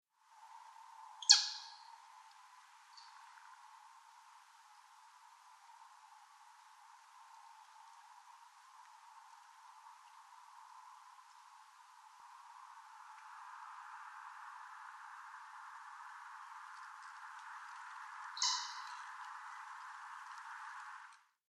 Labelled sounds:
Boreal Owl (Aegolius funereus)
- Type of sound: call
- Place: Hoge Venen, Liége, Belgium
- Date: 2008-04-12 21:40
- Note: Exact location not given